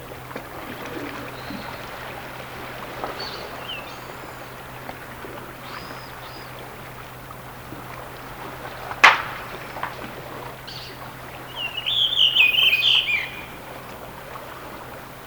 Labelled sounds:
Blue Rock Thrush (Monticola solitarius)